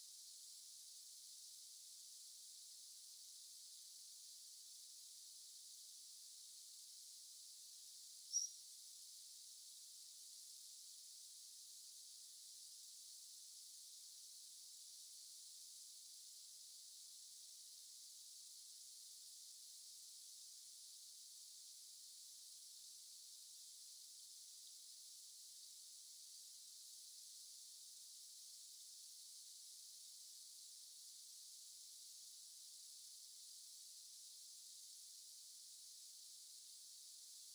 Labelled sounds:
Common Kingfisher (Alcedo atthis)
- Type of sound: flight call